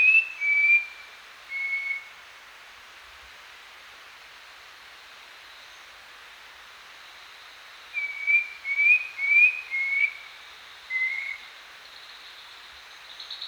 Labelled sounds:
Flutist Wren (Microcerculus ustulatus)
- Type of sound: song